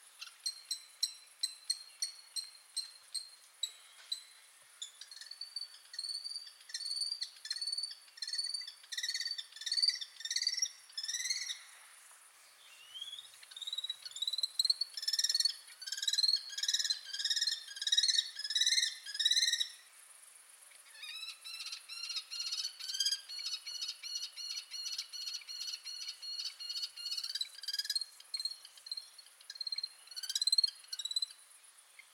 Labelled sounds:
Common Kestrel (Falco tinnunculus)
- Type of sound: begging call
- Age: juvenile
- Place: Chassey, Côte-d'Or, Bourgogne-Franche-Comté, France
- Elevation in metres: 320
- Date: 2023-07-06 09:00
- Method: in the hand